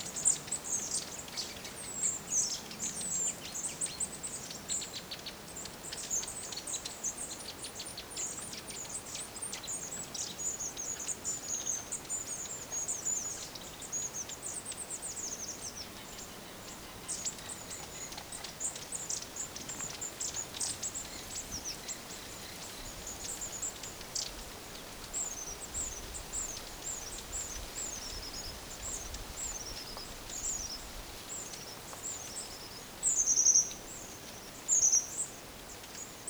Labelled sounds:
Long-tailed Tit (Aegithalos caudatus)